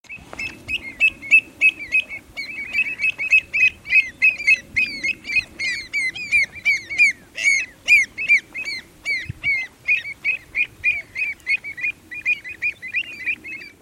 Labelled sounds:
Pied Avocet (Recurvirostra avosetta)
- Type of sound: alarm call
- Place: Salinõmme, Hiiu maakond, Estonia
- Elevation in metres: 0
- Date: 2017-06-04 11:00